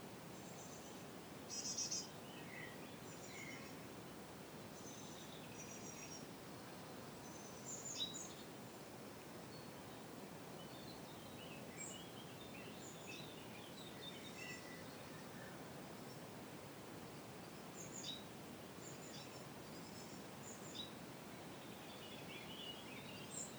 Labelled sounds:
Great Tit (Parus major)
- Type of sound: begging call